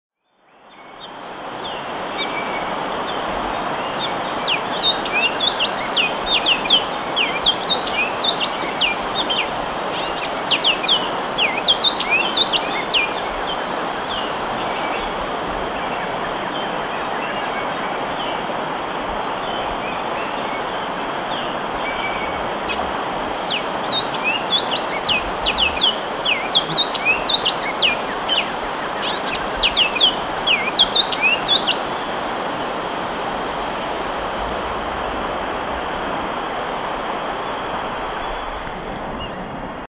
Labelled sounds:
Great-billed Seed Finch (Sporophila maximiliani)
- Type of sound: song
- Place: Emas National Park, Goias state, Brazil
- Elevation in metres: 250
- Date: 2006-10-03
- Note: The male songs on elevated perches above river. Female present